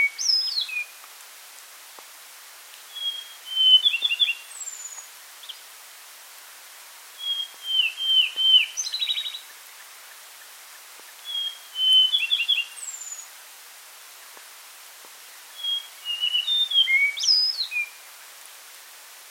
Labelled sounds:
Brown Scrub Robin (Cercotrichas signata)
- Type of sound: song